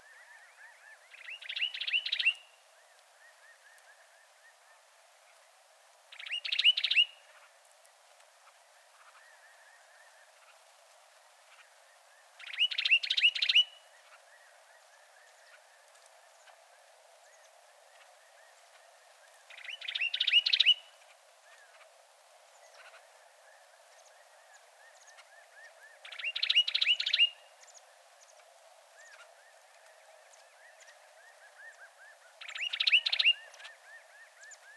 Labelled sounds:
Juniper Titmouse (Baeolophus ridgwayi)
- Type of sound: song
- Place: United States Dinosaur National Monument, Colorado, United States
- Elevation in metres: 1800
- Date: 2007-04-01 11:00